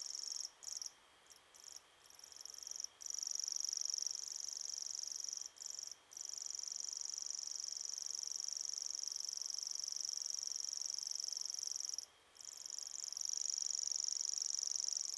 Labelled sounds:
Common Grasshopper Warbler (Locustella naevia)
- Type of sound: song